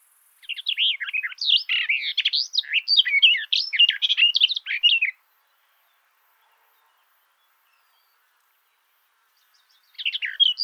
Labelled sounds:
Barred Warbler (Curruca nisoria)
- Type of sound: song